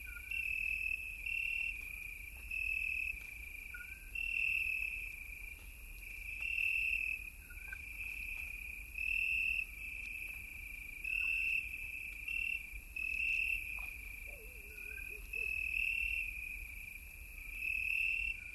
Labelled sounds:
Eurasian Scops Owl (Otus scops)
- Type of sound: song